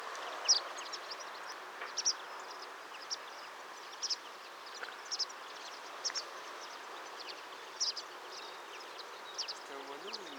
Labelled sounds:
White Wagtail (Motacilla alba)
- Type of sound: call, flight call
- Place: Lège-Cap-Ferret, Gironde, Nouvelle-Aquitaine, France
- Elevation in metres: 10
- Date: 2019-10-22 09:00